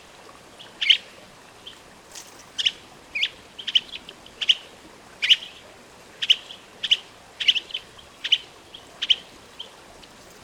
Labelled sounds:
Grey Silky-flycatcher (Ptiliogonys cinereus)
- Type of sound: call